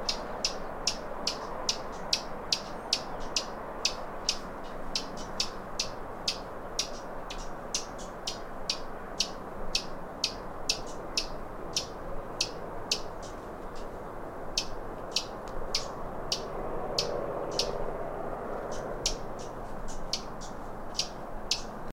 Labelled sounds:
Sooty Fox Sparrow (Passerella unalaschcensis)
- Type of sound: call